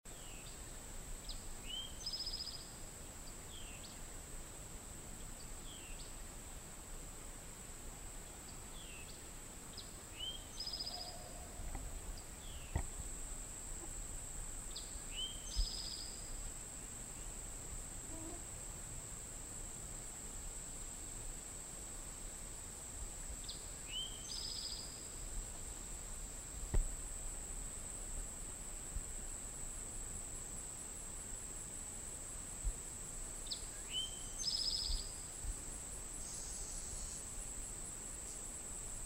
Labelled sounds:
Eastern Towhee (Pipilo erythrophthalmus)
- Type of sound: song
- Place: Pickett State Park, United States
- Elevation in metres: 500
- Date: 2015-07-29 17:00